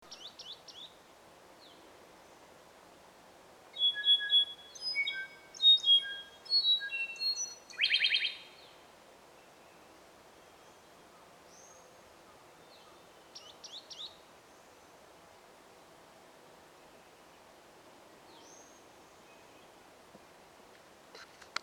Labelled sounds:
Northern Tufted Flycatcher (Mitrephanes phaeocercus)
- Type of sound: song
- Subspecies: phaeocercus
- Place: Carretera al Nor-oeste de Rancho Ebenezer, Departamento de Francisco Morazán, Honduras
- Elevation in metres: 1700
- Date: 2017-06-11 09:30